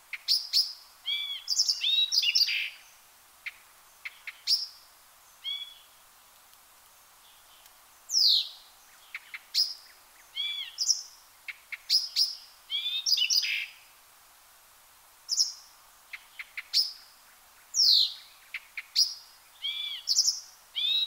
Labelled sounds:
Blyth's Reed Warbler (Acrocephalus dumetorum)